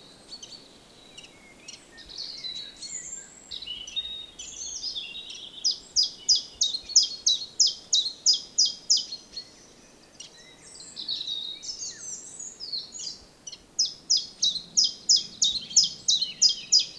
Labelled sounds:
Common Chiffchaff (Phylloscopus collybita)
- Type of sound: song